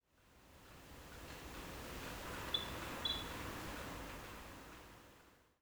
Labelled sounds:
Little Grebe (Tachybaptus ruficollis)
- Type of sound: call, flight call, nocturnal flight call
- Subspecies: poggei
- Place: Tianlin Community, Shanghai, China
- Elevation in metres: 10
- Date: 2023-05-05 03:15